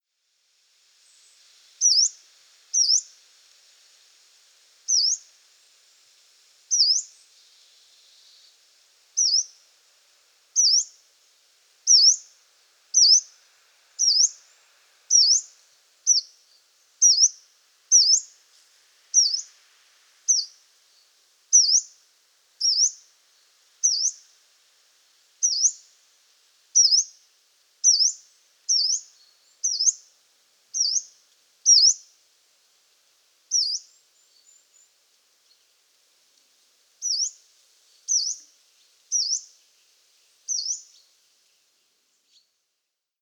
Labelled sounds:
Yellow-browed Warbler (Phylloscopus inornatus)
- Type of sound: call
- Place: Egmond-Binnen, Bergen, North Holland, Netherlands
- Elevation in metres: 10
- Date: 2020-10-03 8:00